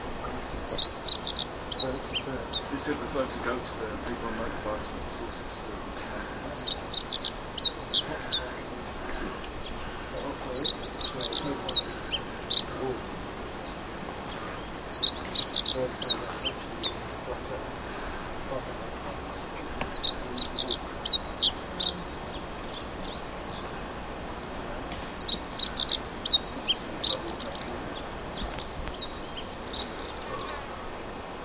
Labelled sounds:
Godlewski's Bunting (Emberiza godlewskii)
- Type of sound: song
- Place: Xining, Qinghai, China
- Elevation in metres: 2600
- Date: 2014-07-01 14:30